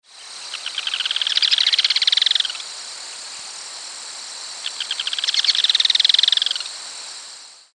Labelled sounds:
Yellow-chinned Spinetail (Certhiaxis cinnamomeus)
- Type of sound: song
- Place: Acambuco, Tartagal, Salta, Argentina
- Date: 2005-06-30